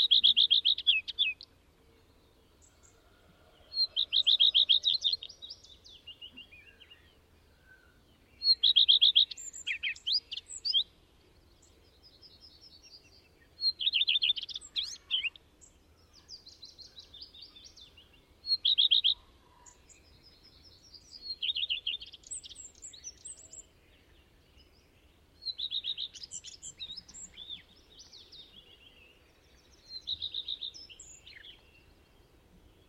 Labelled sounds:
Common Redstart (Phoenicurus phoenicurus)
- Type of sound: song